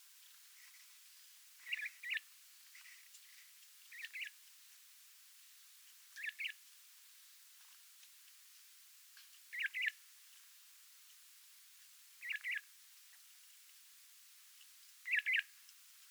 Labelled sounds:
Crissal Thrasher (Toxostoma crissale)
- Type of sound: call